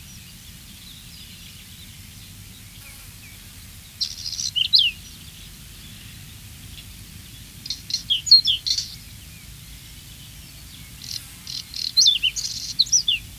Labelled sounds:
Whinchat (Saxicola rubetra)
- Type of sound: song